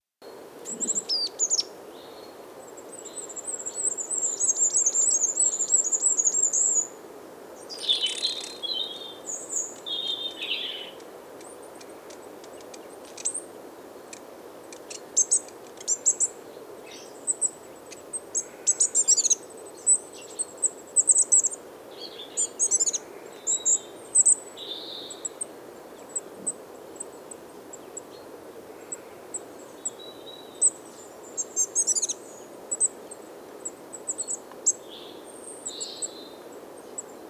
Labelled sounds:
Goldcrest (Regulus regulus)
- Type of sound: call, song
- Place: near Capheaton, Northumberland, England, United Kingdom
- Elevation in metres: 190
- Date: 2002-04-14 10:30
- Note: various calls & single song phrase